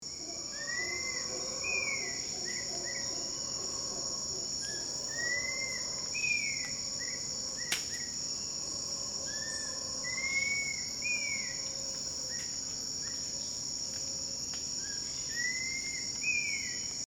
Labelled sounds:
Rufous Mourner (Rhytipterna holerythra)
- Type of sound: song
- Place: Pipeline road - begin, Panama
- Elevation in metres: 70
- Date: 2013-03-26 06:00
- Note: bird recorded early morning (still dark) at 100 meters from Canopy Tower, Discovery Center